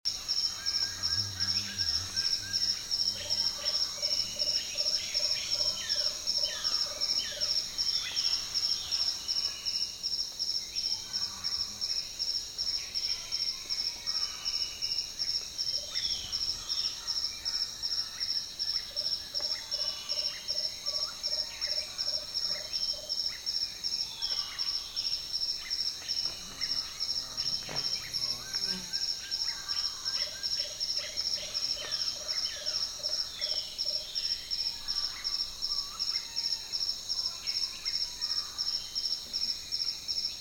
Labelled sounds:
Lemon-throated Barbet (Eubucco richardsoni)